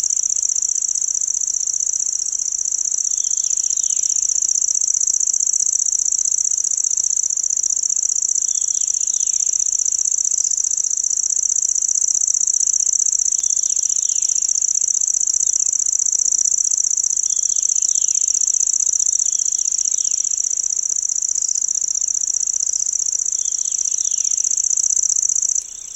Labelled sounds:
Lanceolated Warbler (Locustella lanceolata)
- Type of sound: song